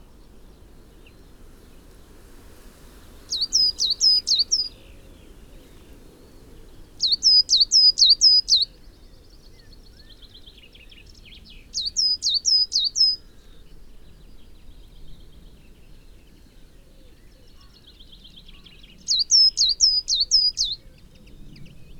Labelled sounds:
Coal Tit (Periparus ater)
- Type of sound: song